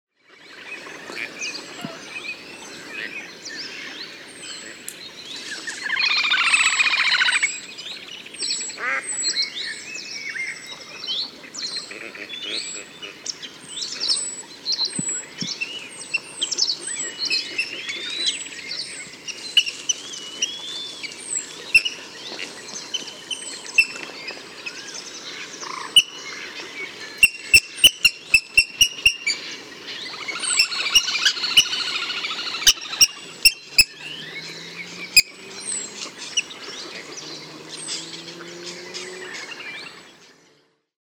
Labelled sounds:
Little Grebe (Tachybaptus ruficollis)
- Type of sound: call
- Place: IVM Preserved country (near Udenhout), Tilburg, Noord-Brabant, Netherlands
- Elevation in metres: 10
- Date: 2020-04-11 20:00